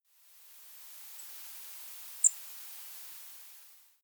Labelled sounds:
Song Thrush (Turdus philomelos)
- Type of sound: flight call, nocturnal flight call
- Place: Arnhem, Arnhem, Gelderland, Netherlands
- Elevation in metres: 10
- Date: 2019-10-04 01:04
- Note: uploaded for sonogram-reasons... Abberant sonogram